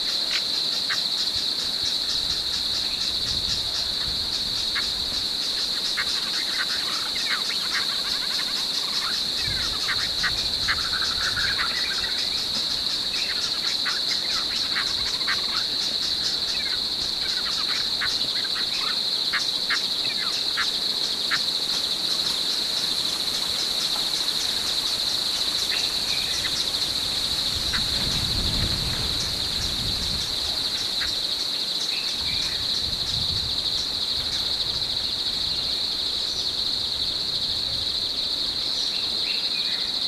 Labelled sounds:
Tanzanian Illadopsis (Illadopsis distans)